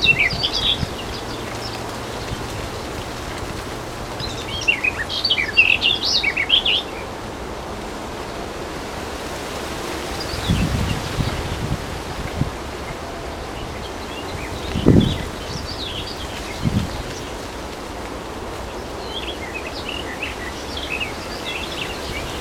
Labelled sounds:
Garden Warbler (Sylvia borin)
- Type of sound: song